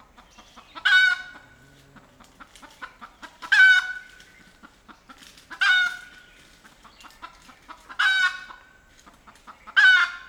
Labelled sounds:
Red Junglefowl (Gallus gallus)
- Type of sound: call